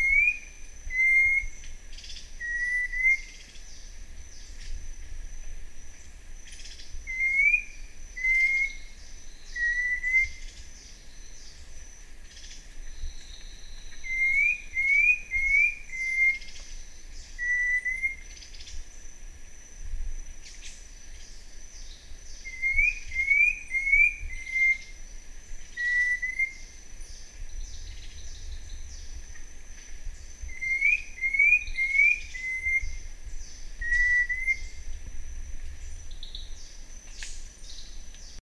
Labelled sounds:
Flutist Wren (Microcerculus ustulatus)
- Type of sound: song